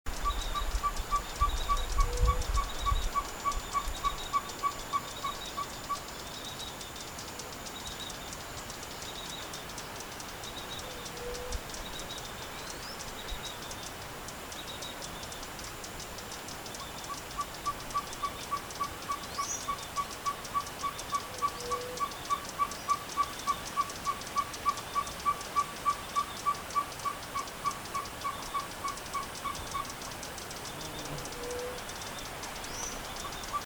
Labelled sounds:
Sapphire-throated Hummingbird (Chrysuronia coeruleogularis)
- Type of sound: song
- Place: Coloso, Sucre, Montes de Maria, Colombia
- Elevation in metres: 300
- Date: 2011-08-08 08:00